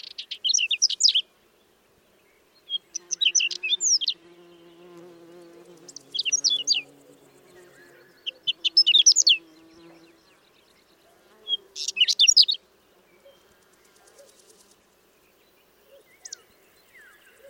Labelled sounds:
Whinchat (Saxicola rubetra)
- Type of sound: song